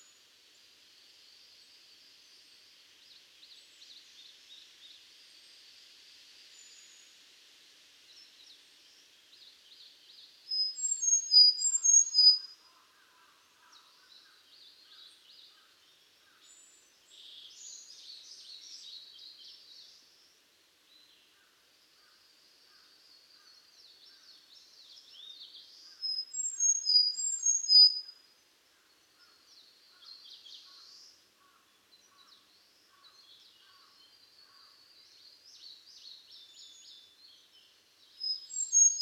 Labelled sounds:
Sakhalin Leaf Warbler (Phylloscopus borealoides)
- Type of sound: song
- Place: Lake Furen area, Hokkaido, Japan
- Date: 2015-06-03 12:00